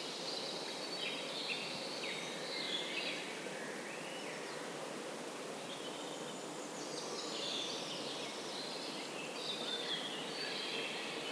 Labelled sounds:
Stock Dove (Columba oenas)
- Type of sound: song